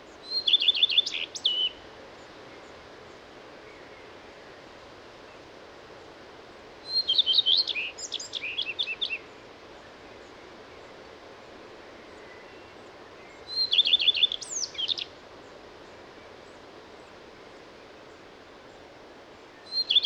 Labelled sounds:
Common Redstart (Phoenicurus phoenicurus)
- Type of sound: song